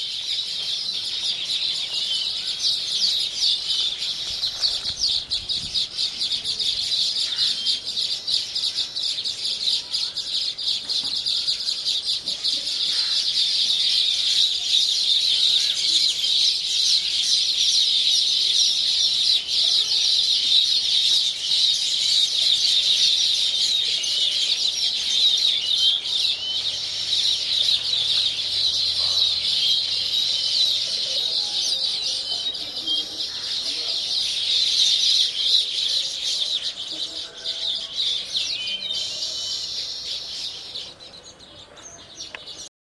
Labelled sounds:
Baya Weaver (Ploceus philippinus)
- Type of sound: call, song
- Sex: male
- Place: Durgapur, Bardhaman, West Bengal, India
- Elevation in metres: 80
- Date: 2014-05-21 16:30
- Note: Equpment: Canon Powershot SX 150 IS